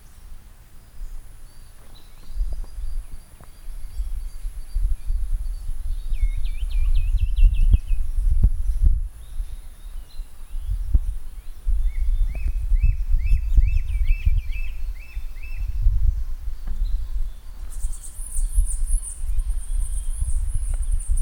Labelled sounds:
Ornate Hawk-Eagle (Spizaetus ornatus)
- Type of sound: song